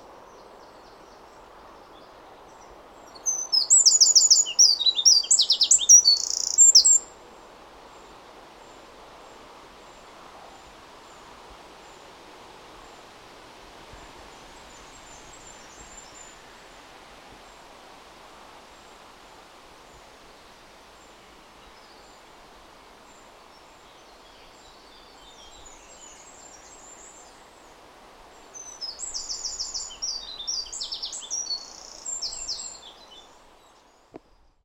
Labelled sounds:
Eurasian Wren (Troglodytes troglodytes)
- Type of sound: song